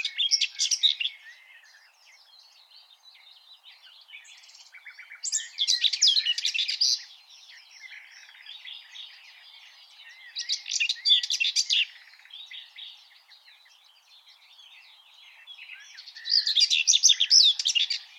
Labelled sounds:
Common Whitethroat (Curruca communis)
- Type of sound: song